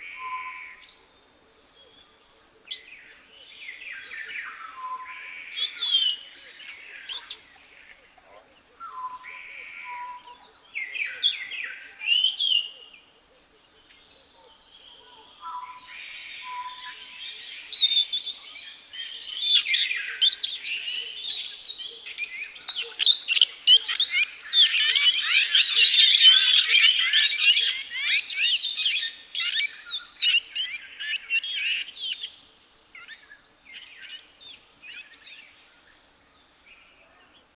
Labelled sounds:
Yellow-fronted Parrot (Poicephalus flavifrons)
- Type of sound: call